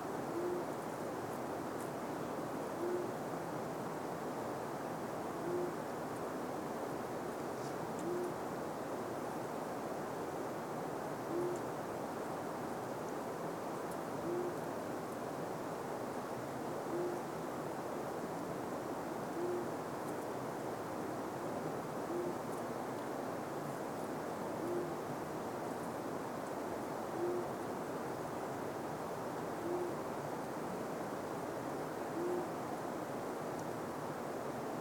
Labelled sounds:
Long-eared Owl (Asio otus)
- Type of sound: song